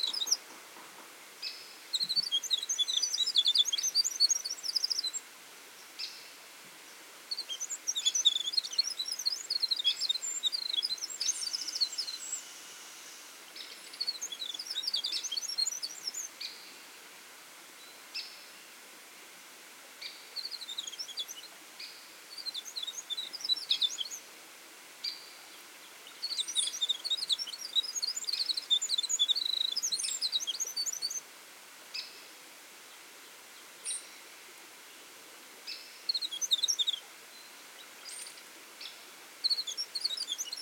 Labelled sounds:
Winter Wren (Troglodytes hiemalis)
- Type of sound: song